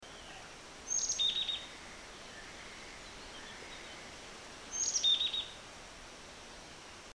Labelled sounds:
Hainan Blue Flycatcher (Cyornis hainanus)
- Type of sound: song
- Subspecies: hainanus
- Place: Andong Bor Community Forest, Oddar Meanchey Province, Cambodia
- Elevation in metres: 65
- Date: 2010-11-09 09:40